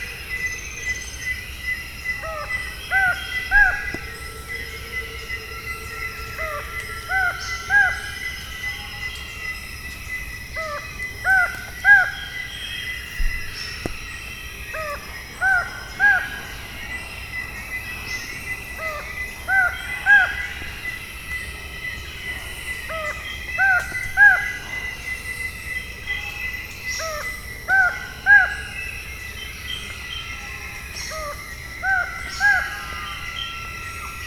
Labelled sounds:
Lined Forest Falcon (Micrastur gilvicollis)
- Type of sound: song